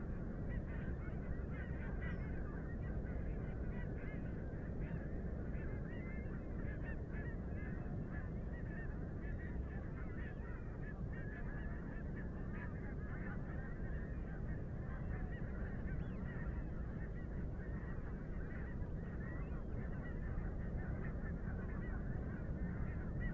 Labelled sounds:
Pink-footed Goose (Anser brachyrhynchus)